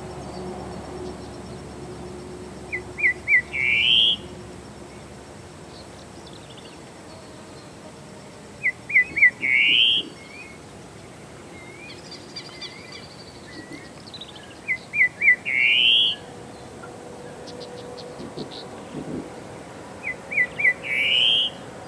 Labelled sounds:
Blue-grey Saltator (Saltator coerulescens)
- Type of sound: song